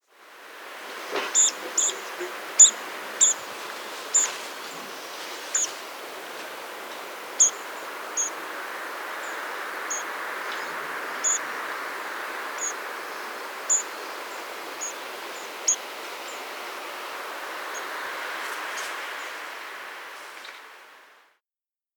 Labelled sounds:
Tree Pipit (Anthus trivialis)
- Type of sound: flight call
- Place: Gänsbrunnen, Thal District, Canton of Solothurn, Switzerland
- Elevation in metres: 950
- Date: 2016-07-31 10:24